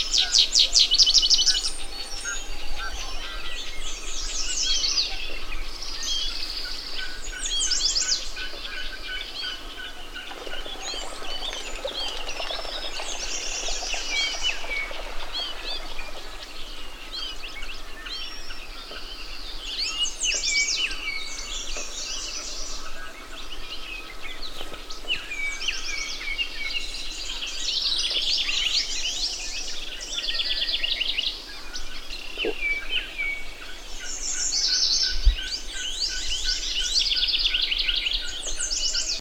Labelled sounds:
American Goldfinch (Spinus tristis)